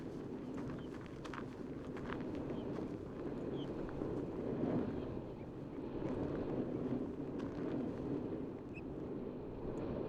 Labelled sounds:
Bar-tailed Lark (Ammomanes cinctura)
- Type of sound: call
- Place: Nawdat Nourah, Saudi Arabia
- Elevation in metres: 600
- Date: 2022-12-09 08:00